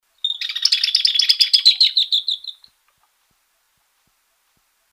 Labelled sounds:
Russet-mantled Softtail (Thripophaga berlepschi)
- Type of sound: song
- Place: Abra Barro Negro, Peru
- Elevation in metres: 3300
- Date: 2010-12-21